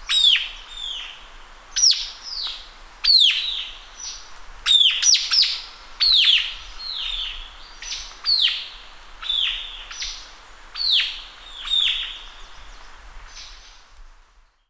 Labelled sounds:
White-capped Tanager (Sericossypha albocristata)
- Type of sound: call